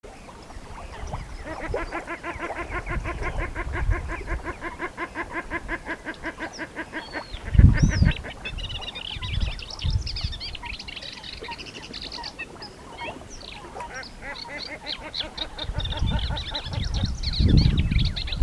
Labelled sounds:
Common Shelduck (Tadorna tadorna)
- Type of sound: call
- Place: Priyutnenskiy rayon, Respublika Kalmykiya, Russian Federation
- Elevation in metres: 10
- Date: 2017-04-13 05:00